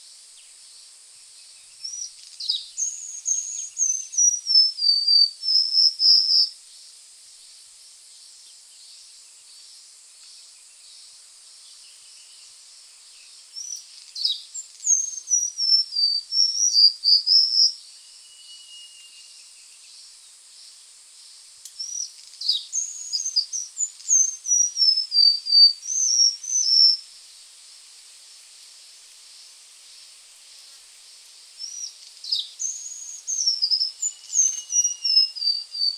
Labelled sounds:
White-gorgeted Flycatcher (Anthipes monileger)
- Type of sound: song